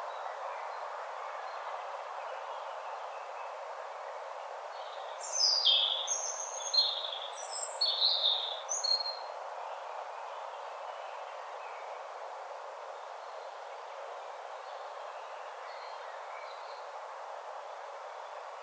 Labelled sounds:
European Robin (Erithacus rubecula)
- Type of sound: song